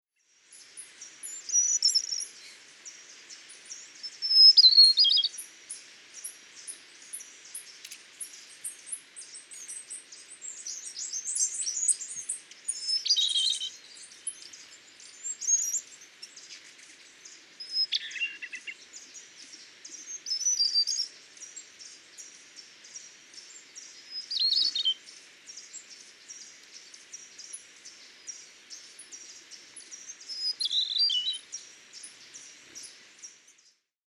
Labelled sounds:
Black-billed Nightingale-Thrush (Catharus gracilirostris)
- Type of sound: song
- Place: Mirador de Quetzales, km70 Cerro de la Muerte, San José, Costa Rica
- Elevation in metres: 2750
- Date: 2010-03-17 16:15
- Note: (Background: Green Violetear)